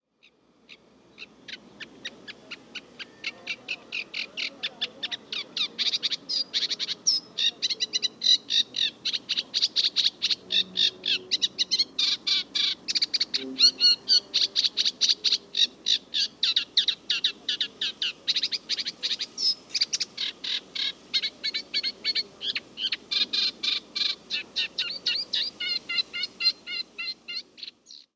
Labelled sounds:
Eurasian Reed Warbler (Acrocephalus scirpaceus)
- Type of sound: song
- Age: adult
- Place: O. Niemeyer (near Le Havre), Seine-Maritime, Normandie, France
- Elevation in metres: 0
- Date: 2023-05-31 13:43